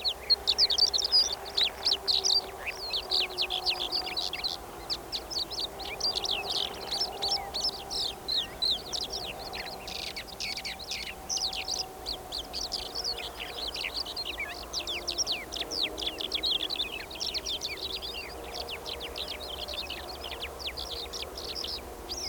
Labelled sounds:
White-winged Lark (Alauda leucoptera)
- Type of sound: song
- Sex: male
- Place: Yrgyz District, Aktobe, Kazakhstan
- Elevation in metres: 120
- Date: 2014-05-17 06:00